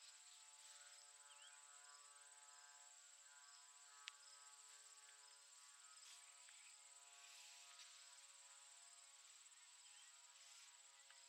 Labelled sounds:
Semipalmated Plover (Charadrius semipalmatus)
- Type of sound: flight call
- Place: Timnath Reservoir, Larimer County, Colorado, United States
- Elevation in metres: 1500
- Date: 2016-08-26 09:30
- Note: Flight call heard twice on the recording, which was amplified and filtered for clarity